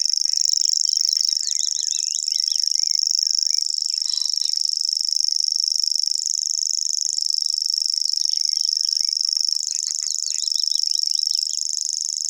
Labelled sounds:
Common Grasshopper Warbler (Locustella naevia)
- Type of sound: song